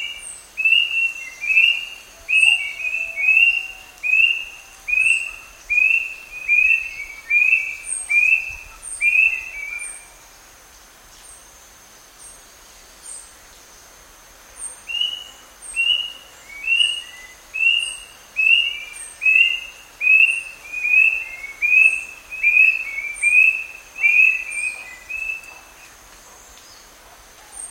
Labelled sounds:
Rusty-breasted Cuckoo (Cacomantis sepulcralis)
- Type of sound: song